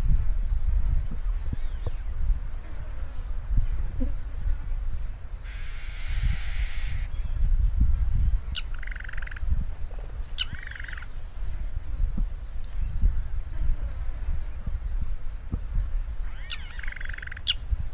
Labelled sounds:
Northern Fiscal (Lanius humeralis)
- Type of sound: song